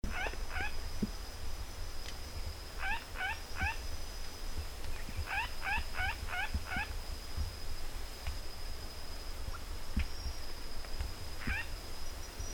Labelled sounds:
Pale-bellied Tyrant-Manakin (Neopelma pallescens)
- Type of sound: song
- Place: Jauru, Mato Grosso, Brazil
- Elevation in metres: 500
- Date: 2014-03-25 11:00